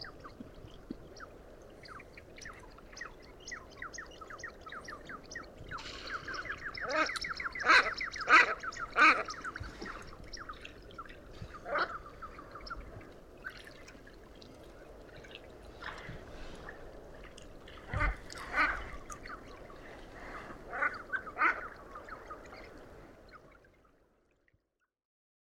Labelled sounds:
Common Shelduck (Tadorna tadorna)
- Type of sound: call